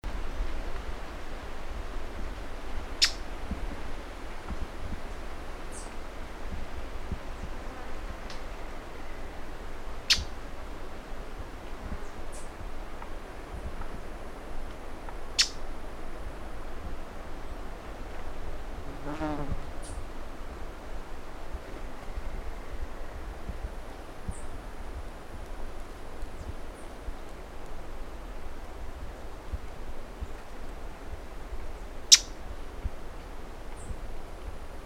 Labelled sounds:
White-naped Seedeater (Sporophila fringilloides)
- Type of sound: call
- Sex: male
- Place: Sistemas de Trilhas do PPBio, Parque Nacional do Viruá, Caracaraí, Roraima, Brazil
- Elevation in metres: 80
- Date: 2014-03-09 08:30